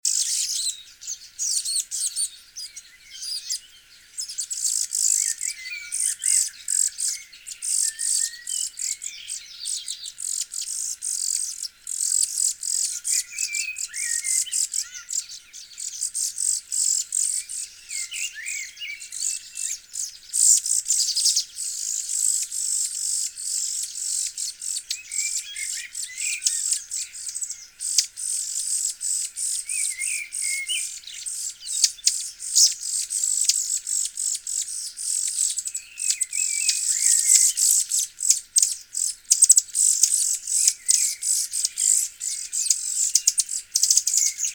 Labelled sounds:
Whitehead (Mohoua albicilla)
- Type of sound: call
- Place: Waipapa Ecological Area, Pureora Forest, North Island, New Zealand
- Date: 2004-12-29
- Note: Begging juvenils